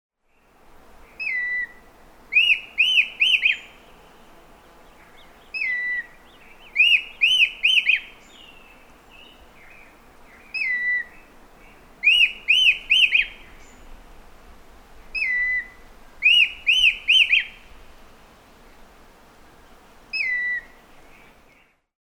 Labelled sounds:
Rufous-tailed Attila (Attila phoenicurus)
- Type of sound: song
- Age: adult
- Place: Estrada do Pico do Diamante, Campos do Jordão, São Paulo, Brazil
- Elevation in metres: 1800
- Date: 2013-02-12 09:30